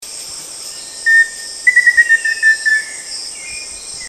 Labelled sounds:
Black-faced Antthrush (Formicarius analis)
- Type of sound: song
- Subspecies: analis
- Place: Amazonia Lodge, Peru
- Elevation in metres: 500
- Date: 2009-11-24